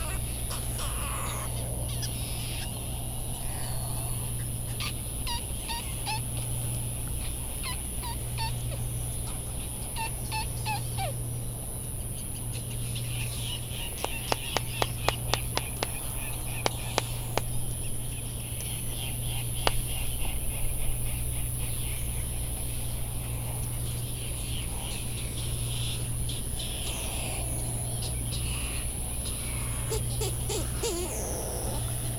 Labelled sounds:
Bonin Petrel (Pterodroma hypoleuca)